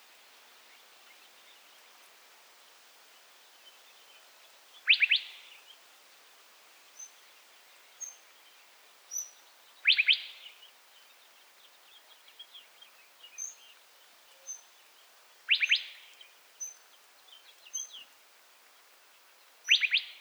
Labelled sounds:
Curve-billed Thrasher (Toxostoma curvirostre)